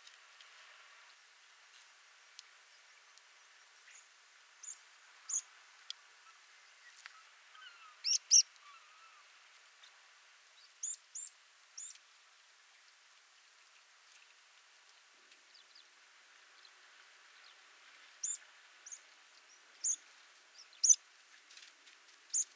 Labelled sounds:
European Rock Pipit (Anthus petrosus)